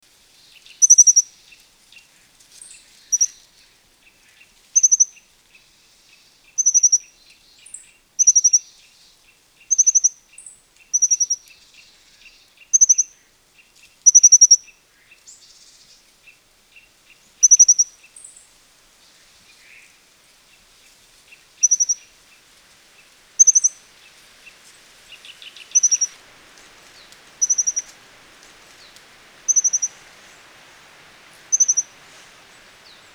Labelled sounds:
Japanese Accentor (Prunella rubida)
- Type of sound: call
- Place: Yachi-no-mori, Karuizawa, Nagano Prefecture, Japan
- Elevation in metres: 1000
- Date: 2013-12-16 10:50
- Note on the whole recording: natural vocalization; calls from a bird perched high in a tall, leafless tree in a gully in deciduous forest